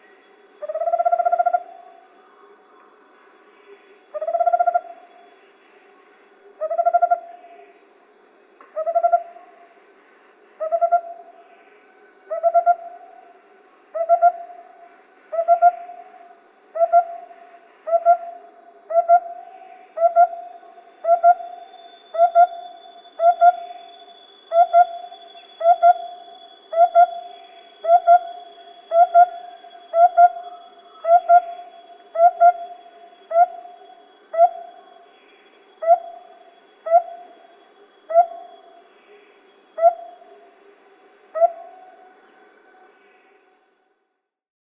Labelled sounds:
Golden-whiskered Barbet (Psilopogon chrysopogon)
- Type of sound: song